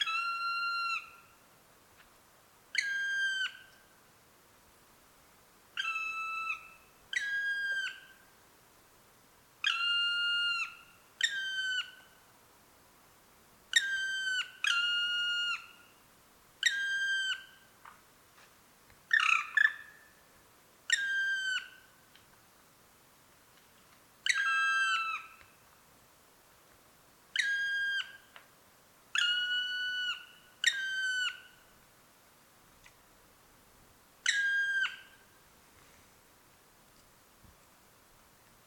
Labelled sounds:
Black Woodpecker (Dryocopus martius)